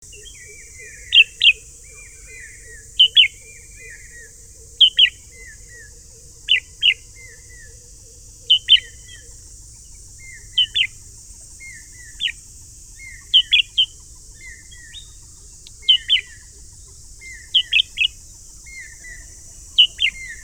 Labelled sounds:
Red-whiskered Bulbul (Pycnonotus jocosus)
- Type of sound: call
- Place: Paikul Village, Melauli, Goa, India
- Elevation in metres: 100
- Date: 2010-05-07 06:30